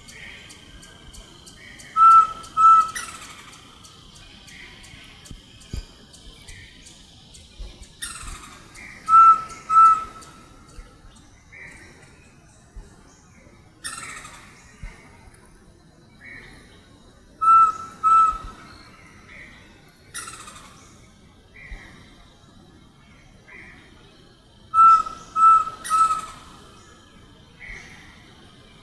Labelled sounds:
East Brazilian Pygmy Owl (Glaucidium minutissimum)
- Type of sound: song